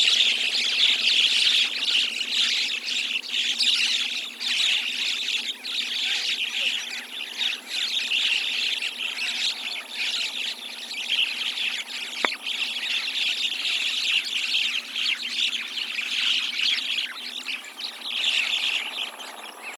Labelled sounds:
Great Myna (Acridotheres grandis)
- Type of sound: call